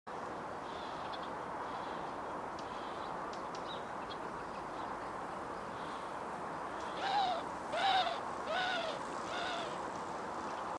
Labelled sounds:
Eurasian Collared Dove (Streptopelia decaocto)
- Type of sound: flight call
- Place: parque del alamillo, sevilla, andalucía, Spain
- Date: 2015-09-28